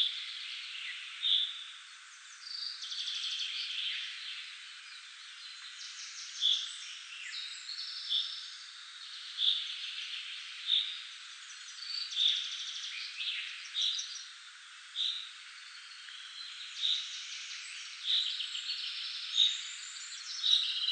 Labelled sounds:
Common Chaffinch (Fringilla coelebs)